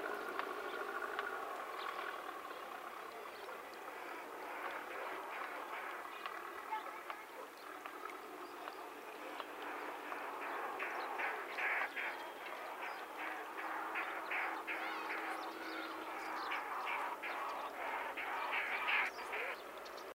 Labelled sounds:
Black-tailed Crake (Zapornia bicolor)